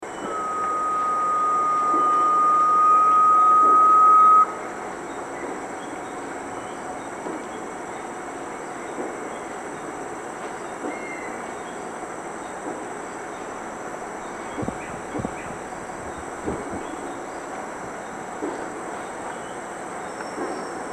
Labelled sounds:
Black-crowned Pitta (Erythropitta ussheri)
- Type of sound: song
- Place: Rainforest Discovery Centre, Sandakan, Sabah, Malaysia
- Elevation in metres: 50
- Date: 2009-11-01 08:50